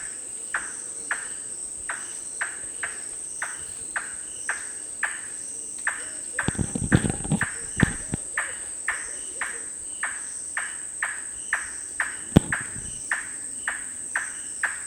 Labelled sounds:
Western Nicator (Nicator chloris)
- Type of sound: song